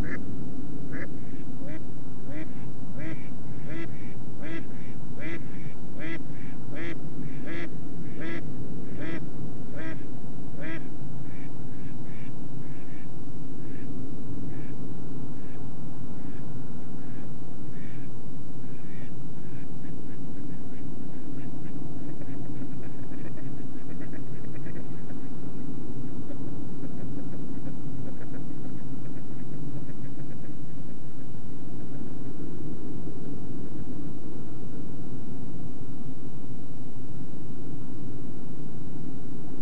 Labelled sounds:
Mallard (Anas platyrhynchos)
- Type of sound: nocturnal flight call